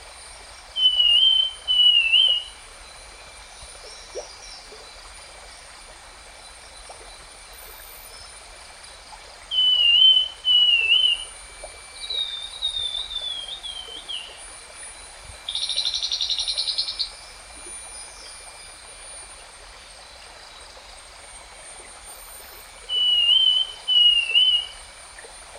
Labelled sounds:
Grey-headed Babbler (Stachyris poliocephala)
- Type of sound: song
- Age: adult
- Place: Panti Bird Sanctuary, Johor, Malaysia
- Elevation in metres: 10
- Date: 2022-04-24 07:06